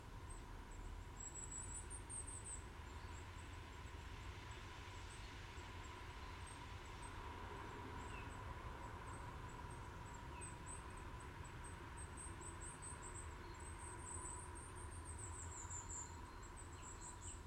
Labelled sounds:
Goldcrest (Regulus regulus)
- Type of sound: call
- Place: Edsgatan, Karlstad, Värmlands län, Sweden
- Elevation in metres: 60
- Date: 2020-10-05 06:30